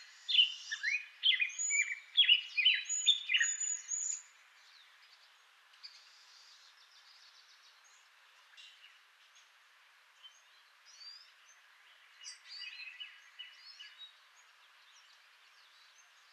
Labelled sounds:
Black-headed Grosbeak (Pheucticus melanocephalus)